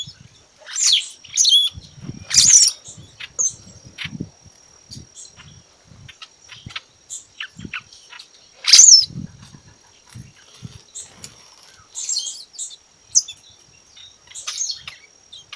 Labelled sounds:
Screaming Cowbird (Molothrus rufoaxillaris)